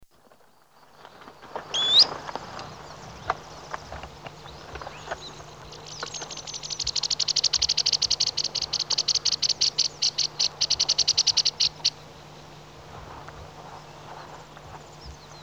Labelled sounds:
Scribble-tailed Canastero (Asthenes maculicauda)
- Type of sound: call, song
- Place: Parque Nacional Manu, near Acjanaco Guard Station, Cusco, Peru
- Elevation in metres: 3355
- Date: 2004-06-08 08:00
- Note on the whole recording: Two pairs - Cistothorus platensis in foreground and background